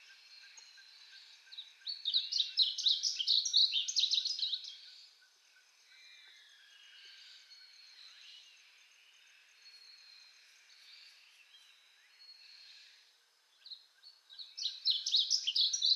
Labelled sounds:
Varied Bunting (Passerina versicolor)
- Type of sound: song